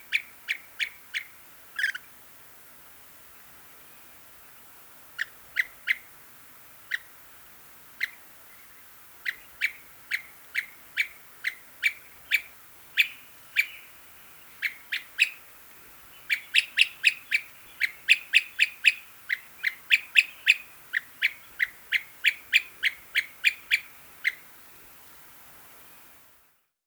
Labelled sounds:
Brown-crested Flycatcher (Myiarchus tyrannulus)
- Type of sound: call